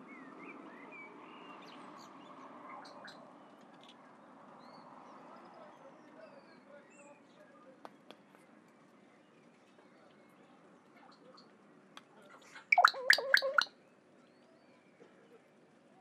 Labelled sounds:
New Zealand Kaka (Nestor meridionalis)
- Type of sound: call